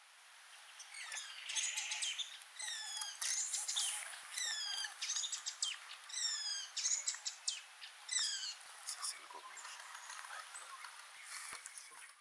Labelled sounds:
Swamp Flycatcher (Muscicapa aquatica)
- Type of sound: song
- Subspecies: aquatica
- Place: Wassadou, Tambacounda, Senegal
- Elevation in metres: 10
- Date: 2018-02-24 07:45